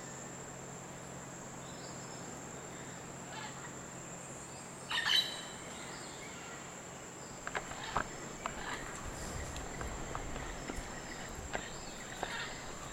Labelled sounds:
Southern Mealy Amazon (Amazona farinosa)
- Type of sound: song